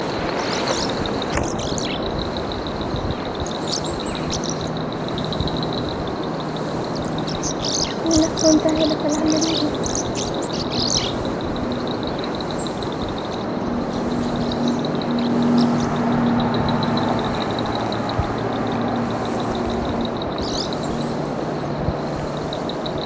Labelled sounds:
Pale-footed Swallow (Orochelidon flavipes)
- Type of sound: call
- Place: Coroico road, La Paz, Bolivia
- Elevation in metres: 1500
- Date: 1994-12-28 07:15
- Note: ID certainty 100%. (Archiv. tape 25 side A track 4 seq. B)